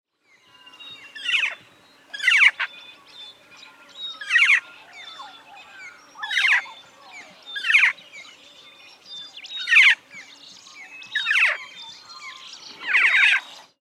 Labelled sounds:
Black-faced Cuckooshrike (Coracina novaehollandiae)
- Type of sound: call
- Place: Yathong Nature Reserve, Eastern Boundary, New South Wales, Australia
- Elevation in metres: 190
- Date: 2021-10-05 08:30